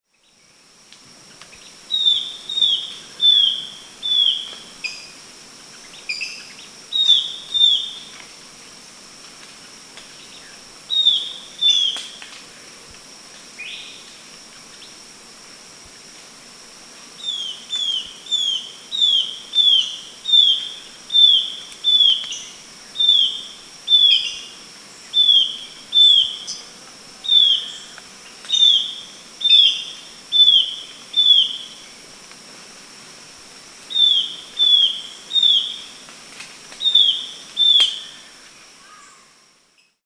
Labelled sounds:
Alagoas Antwren (Myrmotherula snowi)
- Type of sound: canto
- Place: ESEC de Murici, Murici-AL, Alagoas, Brazil
- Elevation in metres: 580
- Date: 2017-12-21 07:35
- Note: remarks:Macho adulto; habitat:Mata Atlântica; recorder:Sony PCM-M10; microphone:Sennheiser ME-066; volume setting:7.; weather:Ensolarado